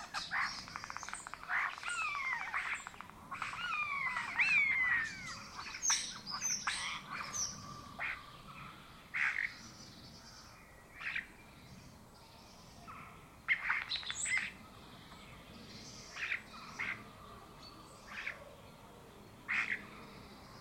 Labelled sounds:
Common Starling (Sturnus vulgaris)
- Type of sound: song